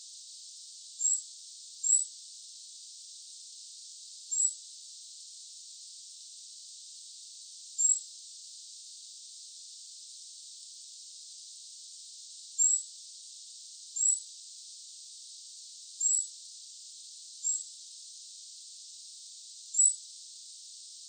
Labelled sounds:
Goldcrest (Regulus regulus)
- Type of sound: call